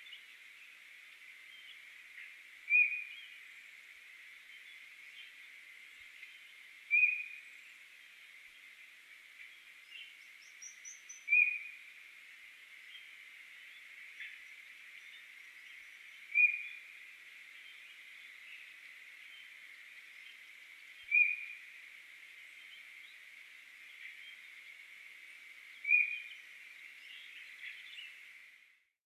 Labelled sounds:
Oxapampa Antpitta (Grallaria centralis)